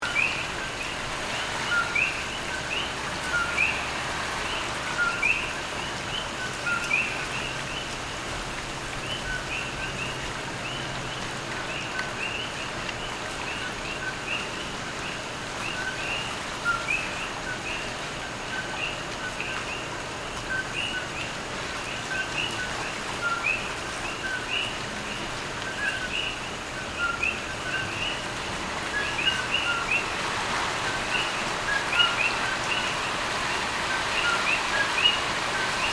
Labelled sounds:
Puerto Rican Coqui (Eleutherodactylus coqui)
- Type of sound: advertisement call
- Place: Hawaii, Big Island, Hilo University Camp, United States
- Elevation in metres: 20
- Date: 2017-08-18 21:49
- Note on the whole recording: SNR 27dB(ISO/ITU)